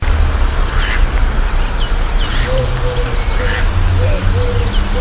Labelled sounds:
Mallard (Anas platyrhynchos)
- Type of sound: alarm call, call
- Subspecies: platyrhynchos
- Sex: male
- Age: adult
- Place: Gmina Kęty (near Kęty), Powiat oświęcimski, Małopolskie, Poland
- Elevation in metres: 280
- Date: 2021-05-25 19:40
- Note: swimming in a canal in a town. Normalised -0,5 db